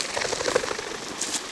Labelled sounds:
Solitary Snipe (Gallinago solitaria)
- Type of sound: flight call
- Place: Argalant, Töv, Mongolia
- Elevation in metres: 1400
- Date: 2022-09-09 18:00